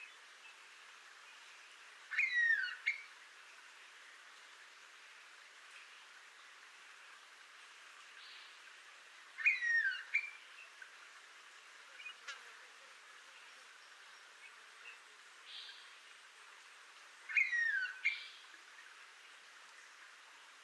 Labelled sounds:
Blue Pitta (Hydrornis cyaneus)
- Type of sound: call
- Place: Kaeng Krachan National Park, Ban Krang, KM 15-18, Phetchaburi, Thailand
- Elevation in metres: 320
- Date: 2015-01-30 16:00